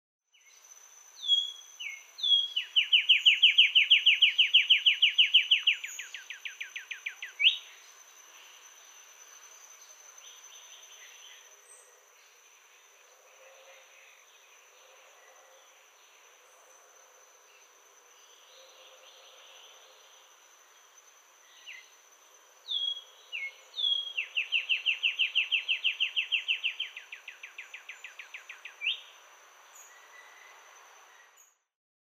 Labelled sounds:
Black-striped Sparrow (Arremonops conirostris)
- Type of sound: song
- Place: Spa ambiental los Alpes, El Totumo, Ibagué, Tolima, Colombia
- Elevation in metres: 950
- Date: 2017-07-18 08:11